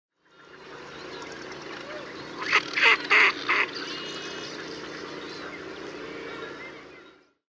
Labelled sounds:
Red-billed Teal (Anas erythrorhyncha)
- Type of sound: call
- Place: Eluanata dam, Monduli, Tanzania
- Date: 2019-11-09 09:00